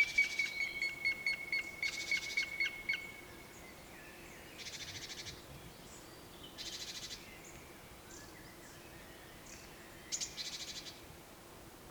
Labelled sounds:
Grey-headed Woodpecker (Picus canus)
- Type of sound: song